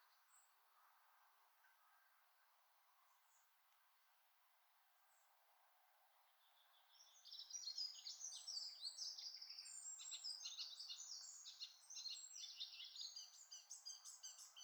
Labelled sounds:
Icterine Warbler (Hippolais icterina)
- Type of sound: song